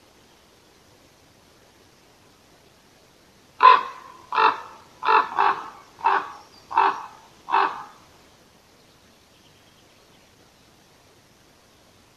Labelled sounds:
Northern Raven (Corvus corax)
- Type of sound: call